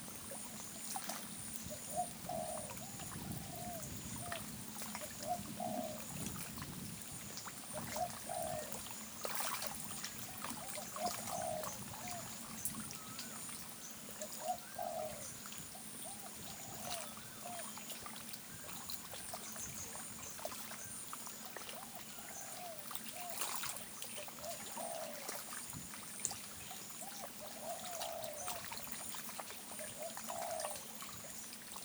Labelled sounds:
Spotted Dove (Spilopelia chinensis)
- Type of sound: song